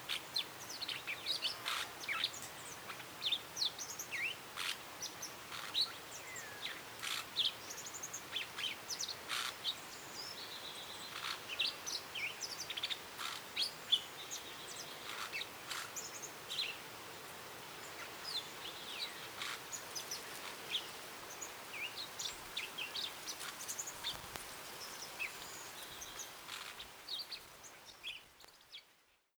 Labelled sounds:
Lark Sparrow (Chondestes grammacus)
- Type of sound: song